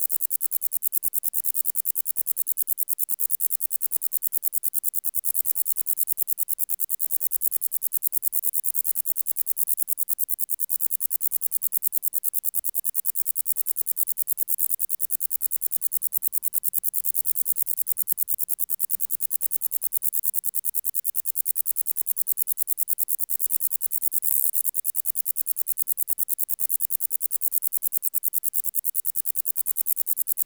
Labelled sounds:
Croatian Meadow Bush-cricket (Bicolorana kraussi)
- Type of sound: calling song